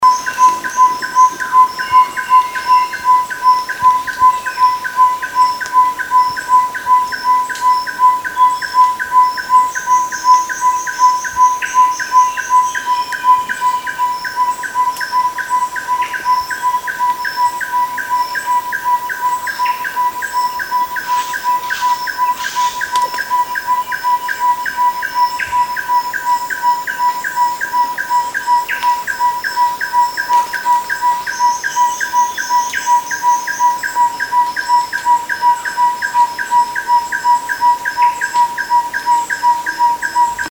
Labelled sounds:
Piping Bellbird (Ornorectes cristatus)
- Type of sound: song
- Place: Varirata National Park, National Capital District, Papua New Guinea
- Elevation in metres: 780
- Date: 2008-09-23